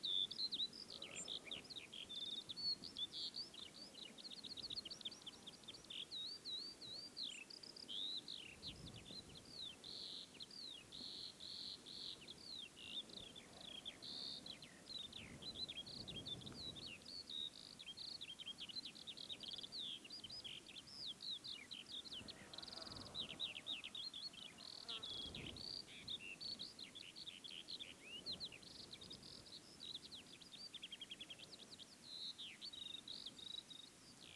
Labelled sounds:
Eurasian Skylark (Alauda arvensis)
- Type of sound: song
- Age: adult
- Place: O Baixo Miño (near A Estibada), Pontevedra, Galicia, Spain
- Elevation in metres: 650
- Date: 2024-03-19 13:00